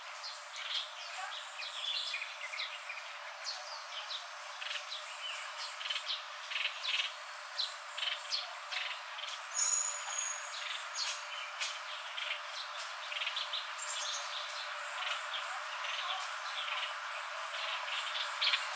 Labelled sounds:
Light-vented Bulbul (Pycnonotus sinensis)
- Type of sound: call